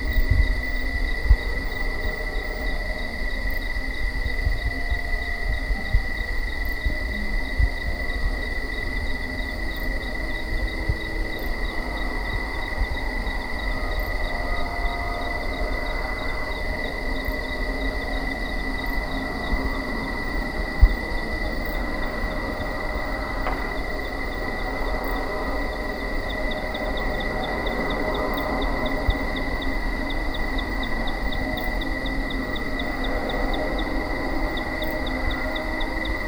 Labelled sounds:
Tropical Screech Owl (Megascops choliba)
- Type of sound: call